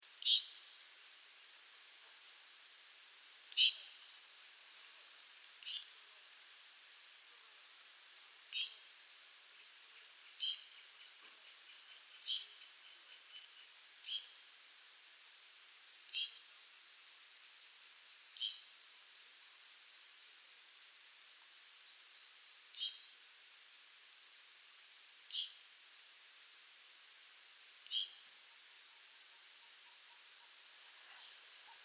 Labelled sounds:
Hooded Oriole (Icterus cucullatus)
- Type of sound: call
- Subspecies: trochiloides
- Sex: male
- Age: adult
- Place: San Ignacio Oasis, Mulegé Municipality, Baja California Sur, Mexico
- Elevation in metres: 100
- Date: 2021-04-22 18:19
- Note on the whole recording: adult male on semi-exposed perch on a side frond in a date palm, 15 m up, mostly giving the buzzy ngg call, also wheeps; best after 1:07